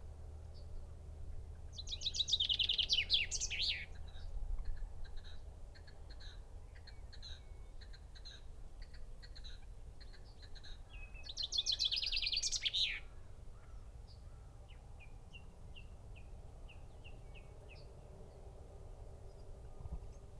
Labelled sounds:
Common Chaffinch (Fringilla coelebs)
- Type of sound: song